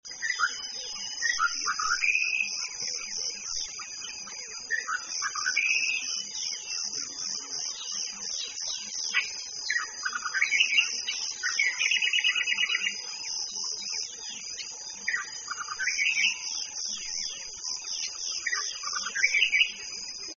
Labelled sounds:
Lesser Swamp Warbler (Acrocephalus gracilirostris)
- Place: Kavango, Rundu, Namibia
- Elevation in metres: 1000
- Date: 2007-01-15 6:00